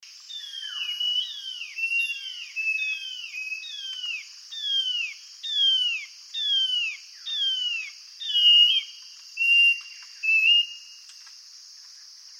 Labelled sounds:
Striated Wren-Babbler (Ptilocichla mindanensis)
- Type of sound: call
- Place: Rajah Sikatuna NP, Bohol, Philippines
- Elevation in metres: 380
- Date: 2016-05-21 06:00